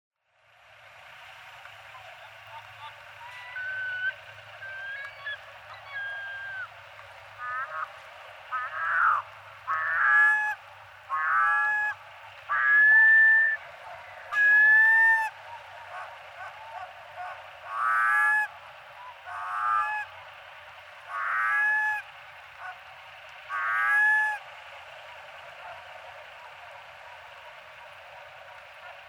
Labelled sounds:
American Herring Gull (Larus smithsonianus)
- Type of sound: call
- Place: Marblehead, Massachusetts, United States
- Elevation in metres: 0
- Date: 2013-05-15 17:10
- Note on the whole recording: Bird was standing near my car hoping to be fed